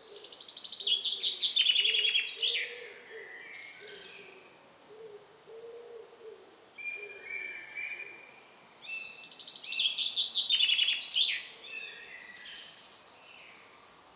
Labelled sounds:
Common Chaffinch (Fringilla coelebs)
- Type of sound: song